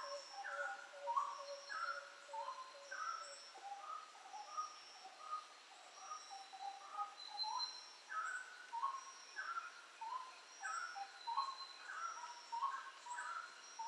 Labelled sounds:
Tawny-bellied Screech Owl (Megascops watsonii)
- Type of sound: song